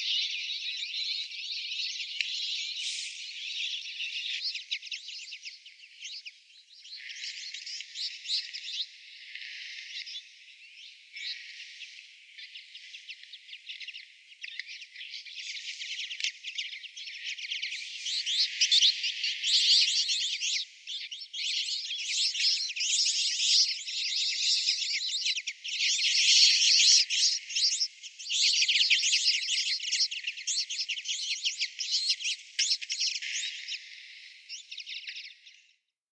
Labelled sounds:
Twite (Linaria flavirostris)